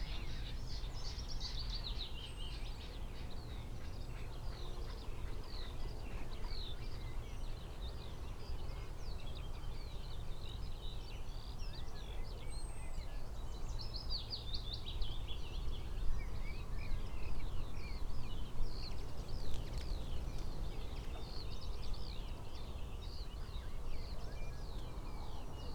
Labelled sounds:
Eurasian Blackcap (Sylvia atricapilla)
- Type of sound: song